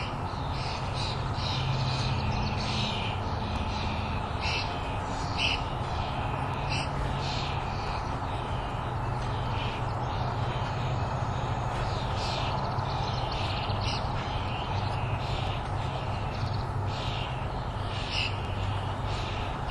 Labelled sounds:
Common Starling (Sturnus vulgaris)
- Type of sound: call